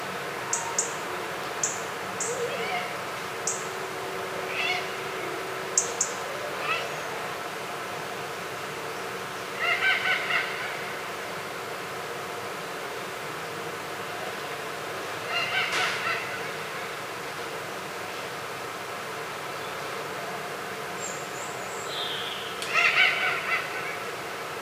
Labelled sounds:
Eurasian Eagle-Owl (Bubo bubo)
- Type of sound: call, song, devil's cackle of a female
- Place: Montpellier, Hérault, Occitanie, France
- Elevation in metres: 40
- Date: 2023-10-11 07:13